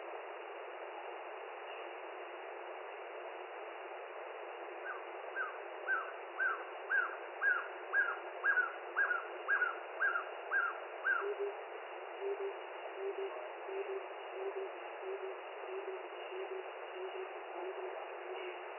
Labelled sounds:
Amazonian Trogon (Trogon ramonianus)
- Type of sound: song